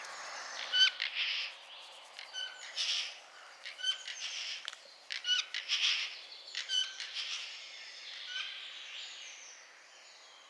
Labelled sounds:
Eurasian Jay (Garrulus glandarius)
- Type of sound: different interaction calls
- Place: Chassey, Côte-d'Or, Bourgogne-Franche-Comté, France
- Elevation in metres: 340
- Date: 2023-03-22 09:00
- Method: in the hand